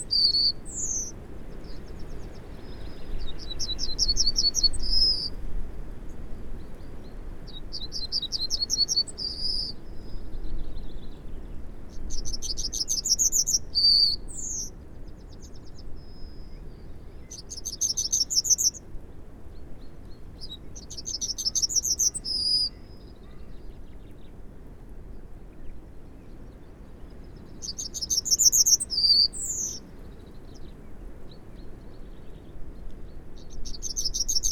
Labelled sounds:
Yellowhammer (Emberiza citrinella)
- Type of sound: song